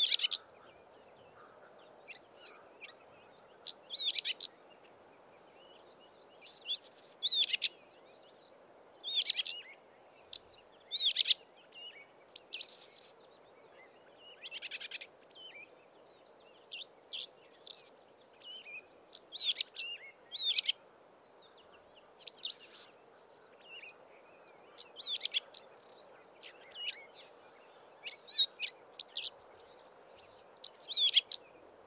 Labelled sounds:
Fiscal Flycatcher (Melaenornis silens)
- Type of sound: song